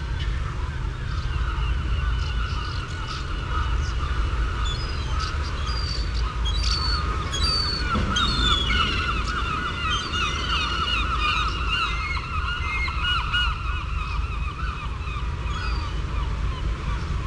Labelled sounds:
Common House Martin (Delichon urbicum)